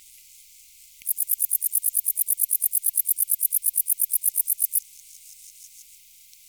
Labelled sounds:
Stanko's Dark Bush-cricket (Pholidoptera stankoi)
- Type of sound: calling song
- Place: Ioannina, Grammos mountains near Aetomilitsa, Greece
- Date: 1979-08-06 18:00